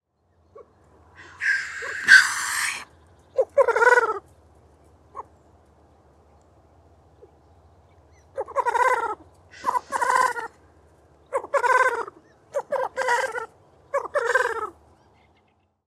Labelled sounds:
Black Grouse (Lyrurus tetrix)
- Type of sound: song
- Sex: male
- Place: Kåddis, Umeå, Västerbottens län, Sweden
- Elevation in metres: 60
- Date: 2023-10-04 08:00